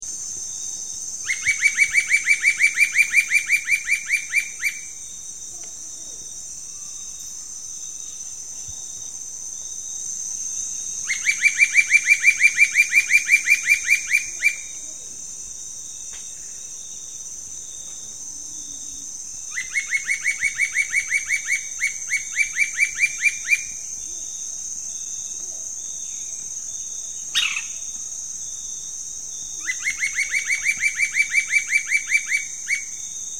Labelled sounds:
White-eyed Attila (Attila bolivianus)
- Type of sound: call
- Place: Behind the aserraderos, Riberalta, Beni, Bolivia
- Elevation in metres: 135
- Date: 1995-06-13 18:15